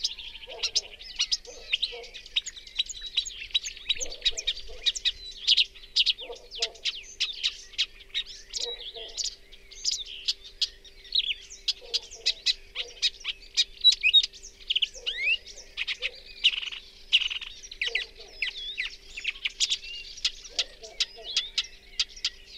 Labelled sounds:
Marsh Warbler (Acrocephalus palustris)
- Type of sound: song